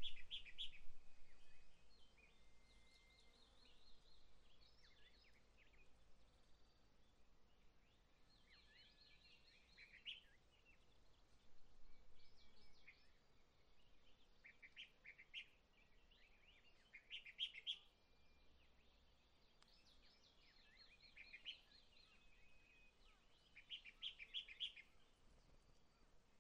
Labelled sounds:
Collared Finchbill (Spizixos semitorques)
- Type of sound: song